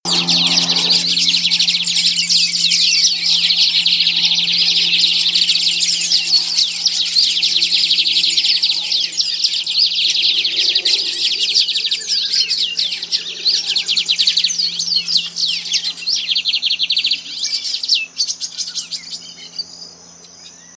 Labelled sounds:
Lined Seedeater (Sporophila lineola)
- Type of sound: song
- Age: adult
- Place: Piscicultura - Goiânia, Goiânia, Goiás, Brazil
- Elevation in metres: 700
- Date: 2019-12-06 15:31
- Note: Um bando de centenas de Bigodinhos cantando simultaneamente